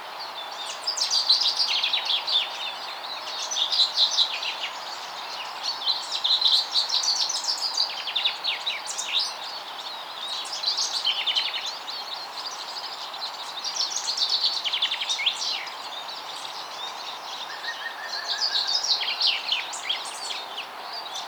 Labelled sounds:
Common Chaffinch (Fringilla coelebs)